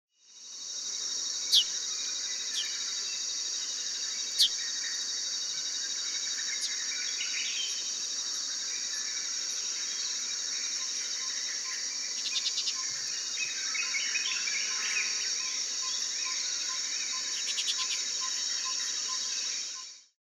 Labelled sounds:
Sooty Flycatcher (Muscicapa infuscata)
- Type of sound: call
- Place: Mad Man's crossing, Jimbe drainage, North-western province, Zambia
- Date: 2019-09-22 07:30
- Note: Call perched and in flight